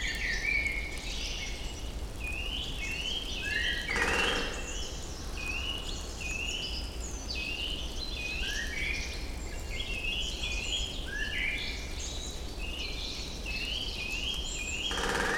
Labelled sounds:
Great Spotted Woodpecker (Dendrocopos major)